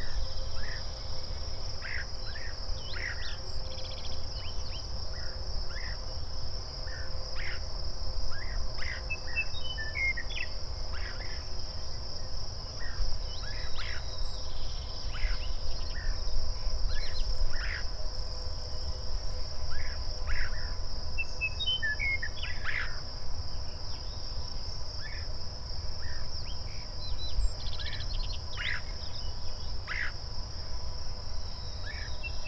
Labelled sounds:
Red-headed Woodpecker (Melanerpes erythrocephalus)
- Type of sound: call